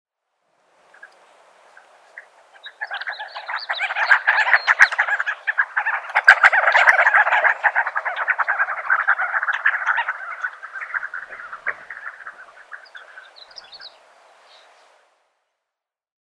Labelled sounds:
Crowned Sandgrouse (Pterocles coronatus)
- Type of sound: call
- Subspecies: coronatus
- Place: Gleb Jdiane, Western Sahara, Morocco
- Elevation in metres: 65
- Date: 2014-03-04 11:00
- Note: At drinking pool, recorded when flying off